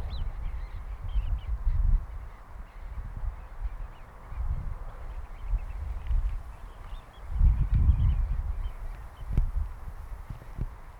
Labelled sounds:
Dunlin (Calidris alpina)
- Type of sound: call